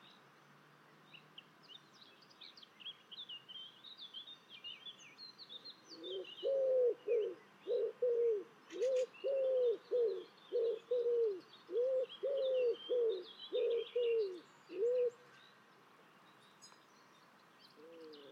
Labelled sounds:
Common Wood Pigeon (Columba palumbus)
- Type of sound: song